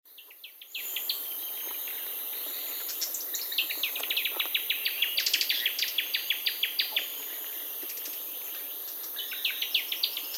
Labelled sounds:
Common Newtonia (Newtonia brunneicauda)
- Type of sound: call, song
- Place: Andohahela NP, ca 34 km NNW Ft. Dauphin, Toliara Prov., Madagascar
- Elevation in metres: 400
- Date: 2007-11-28 08:30
- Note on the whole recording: Probably natural vocalizations; countersinging males